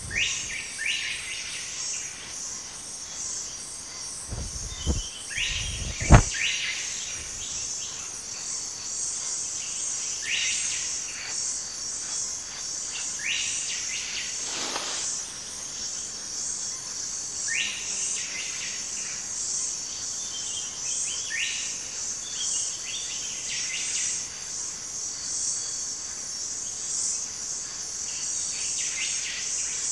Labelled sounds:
Common Square-tailed Drongo (Dicrurus ludwigii)
- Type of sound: call
- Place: Ukami Forest, Udzungwa Mts, Iringa Region, Tanzania
- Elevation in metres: 1140
- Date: 2003-02-25
- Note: Sq-drongo at feeding party - the leader